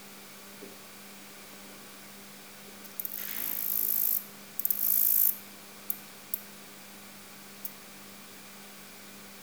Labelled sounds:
Black-legged Meadow Katydid (Orchelimum nigripes)
- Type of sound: calling song
- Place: Kansas, Lawrence, United States
- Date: 1995-09-20